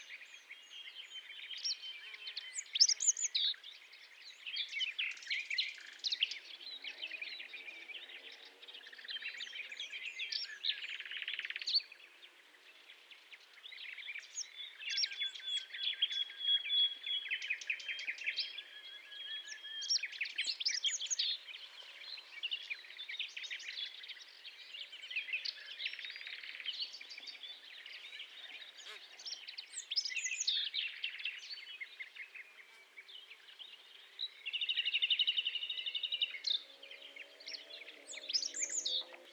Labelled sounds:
Rock Bunting (Emberiza cia)
- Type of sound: song